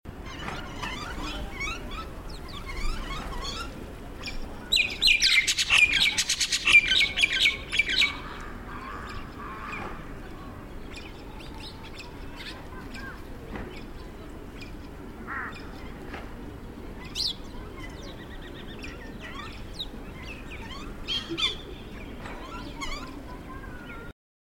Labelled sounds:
Common Myna (Acridotheres tristis)
- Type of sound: call
- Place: Sarahan, Shimla, Himachal Pradesh, India
- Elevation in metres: 2200
- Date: 2012-12-16 15:00
- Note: Call recorded from a flock of birds foraging on the ground in an apple orchard